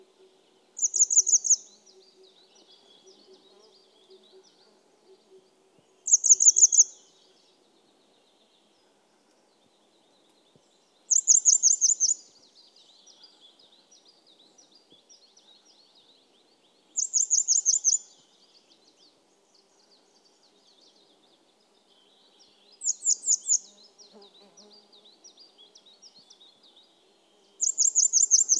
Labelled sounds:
Grey Wagtail (Motacilla cinerea)
- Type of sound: song
- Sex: male
- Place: Mirnoye, Turukhansky District, Krasnoyarsk Krai, Russian Federation
- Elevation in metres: 20
- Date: 2017-06-09 07:00